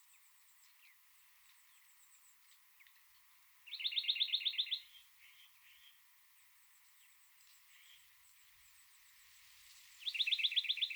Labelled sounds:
Oak Titmouse (Baeolophus inornatus)
- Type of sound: song